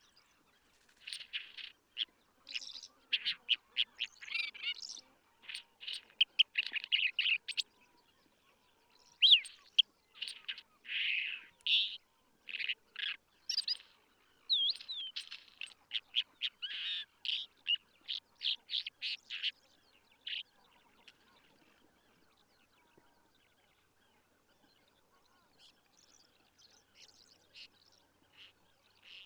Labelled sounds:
Isabelline Wheatear (Oenanthe isabellina)
- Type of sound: song